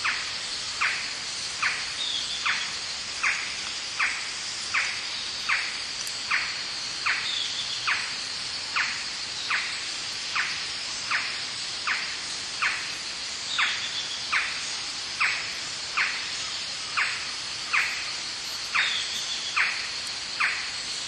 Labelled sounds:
Barred Forest Falcon (Micrastur ruficollis)
- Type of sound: call